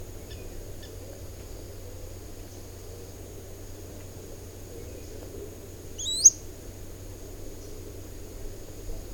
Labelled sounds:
Pacific-slope Flycatcher (Empidonax difficilis)
- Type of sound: call
- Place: Barra de Potosí, Petatlán, Guerrero, Mexico
- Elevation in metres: 10
- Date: 2021-12-14 09:00